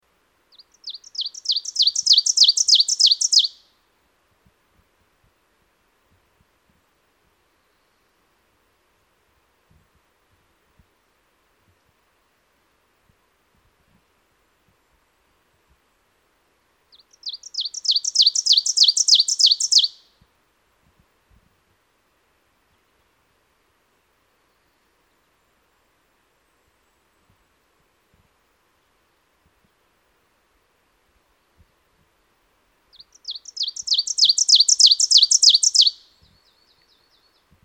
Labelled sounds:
Ovenbird (Seiurus aurocapilla)
- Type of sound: song
- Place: Hubbard Brook Experimental Forest, Grafton Co., New Hampshire, United States
- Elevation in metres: 850
- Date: 2010-05-21 07:00